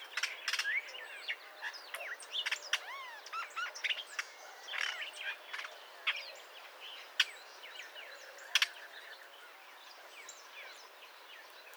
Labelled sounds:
Hooded Oriole (Icterus cucullatus)